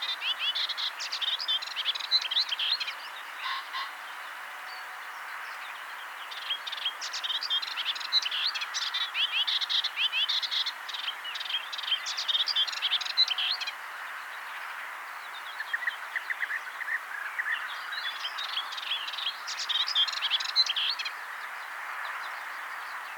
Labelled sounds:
Melodious Warbler (Hippolais polyglotta)
- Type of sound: song